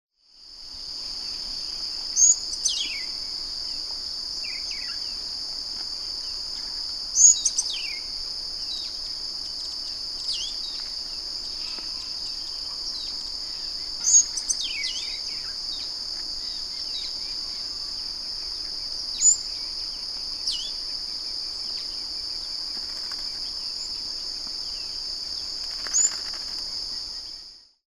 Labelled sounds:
Buff-throated Saltator (Saltator maximus)
- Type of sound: song
- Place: Finca Rubel Chaim, Alta Verapaz, Guatemala
- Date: 2024-02-18 08:00